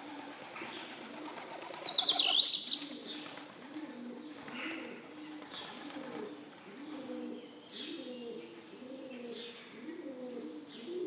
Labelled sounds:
Common Redstart (Phoenicurus phoenicurus)